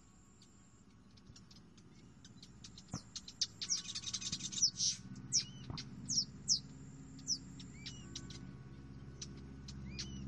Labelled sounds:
Black-headed Weaver (Ploceus melanocephalus)